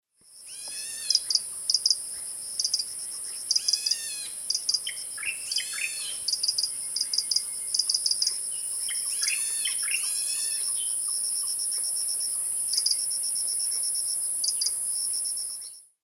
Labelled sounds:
Plain Prinia (Prinia inornata)
- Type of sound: call
- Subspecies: flavirostris
- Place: Qimei, Ruisui Township, Hualien County, Taiwan
- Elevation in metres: 100
- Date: 2010-05-22 09:30